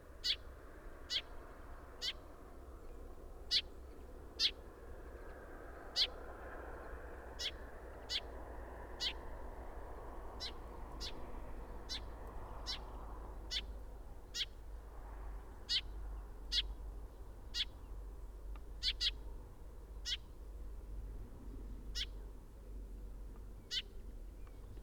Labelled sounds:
Eurasian Tree Sparrow (Passer montanus)
- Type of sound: call